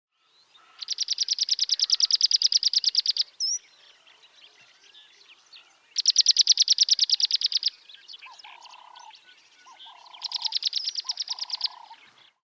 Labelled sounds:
Karoo Prinia (Prinia maculosa)
- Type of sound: song
- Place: Akkerendam NR, Calvinia, Northern Cape, South Africa
- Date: 2017-09-22 07:00